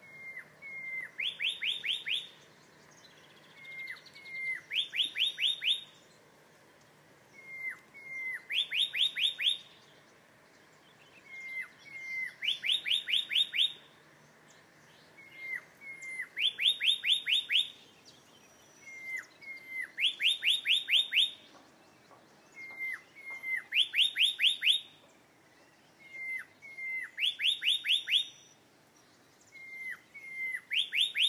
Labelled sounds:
Grey-capped Warbler (Eminia lepida)
- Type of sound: song
- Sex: female, male
- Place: UNEP Nature Trail In Gigiri UN Complex, Nairobi, Kenya
- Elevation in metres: 1700
- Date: 2015-05-25 11:00
- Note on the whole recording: Recorded on iPhone